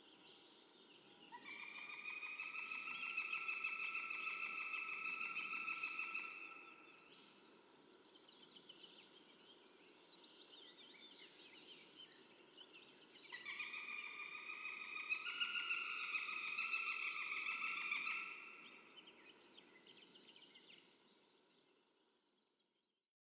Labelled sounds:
Northern Goshawk (Accipiter gentilis)